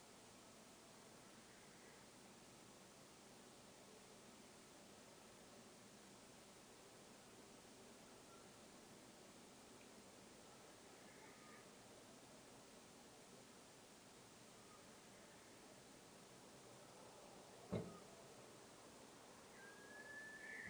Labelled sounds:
Western Barn Owl (Tyto alba)
- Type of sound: call